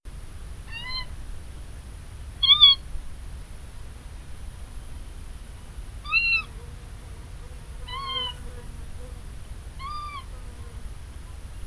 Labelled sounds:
Sora (Porzana carolina)
- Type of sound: call
- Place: Finca Bayano (La Jagua Marsh), Panama
- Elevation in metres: 0
- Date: 2018-01-12 10:43
- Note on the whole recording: Plaintive calls. Birds probably were about 8 to 10 m from us, but out of view in the tall grass